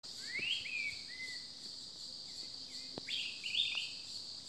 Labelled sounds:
Araripe Manakin (Antilophia bokermanni)
- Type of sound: song
- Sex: male
- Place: Fontes do Sítio Melo, Crato, Ceará, Brazil
- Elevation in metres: 750
- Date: 2018-11-21 14:00